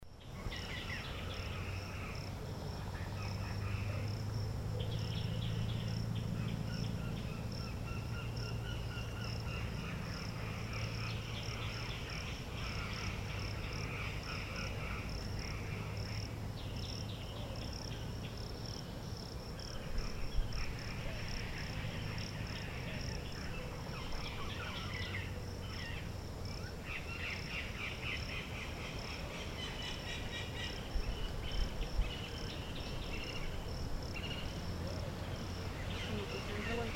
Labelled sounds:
Yucatan Amazon (Amazona xantholora)
- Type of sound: song
- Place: Mangroves east of Milton Bight, José Santos Guardiola, Bay Islands (Roatán), Honduras
- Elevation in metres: 10
- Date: 2014-06-11 05:30